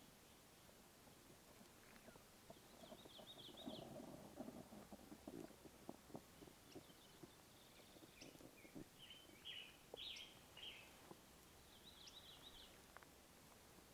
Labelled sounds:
Hepatic Tanager (Piranga hepatica)
- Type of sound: song